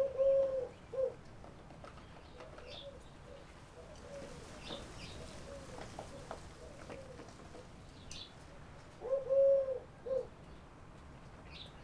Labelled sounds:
Eurasian Collared Dove (Streptopelia decaocto)
- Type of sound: call